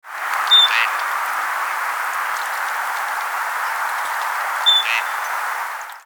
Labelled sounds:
Gadwall (Mareca strepera)
- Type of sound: call
- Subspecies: strepera
- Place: Wanstead Park, Greater London, United Kingdom
- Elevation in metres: 14
- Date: 2009-12-19 08:30